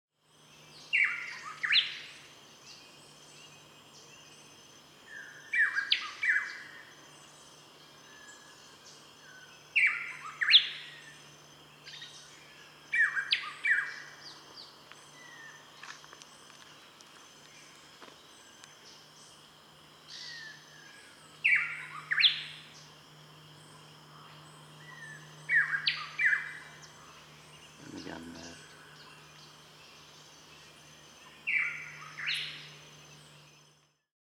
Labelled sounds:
Rosy Thrush-tanager (Rhodinocichla rosea)